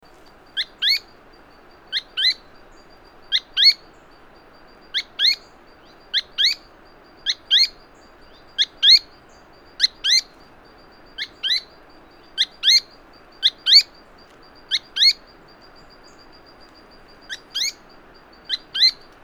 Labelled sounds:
Azara's Spinetail (Synallaxis azarae)
- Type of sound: song
- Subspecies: media
- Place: RNA Las Tangaras, Choco, Colombia
- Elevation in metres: 1800
- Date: 2011-06-26 07:00